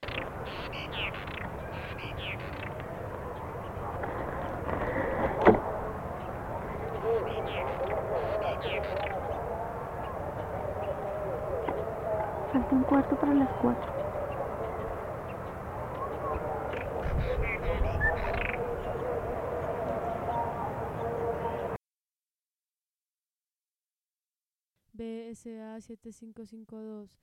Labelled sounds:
Apolinar's Wren (Cistothorus apolinari)
- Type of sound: song
- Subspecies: apolinari
- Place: Humedal de Tibanica, Bosa, Bogotá D.C., Colombia
- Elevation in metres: 2546
- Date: 2000-06-01